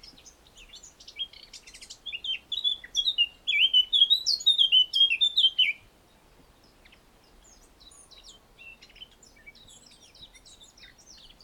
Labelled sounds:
Eurasian Blackcap (Sylvia atricapilla)
- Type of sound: song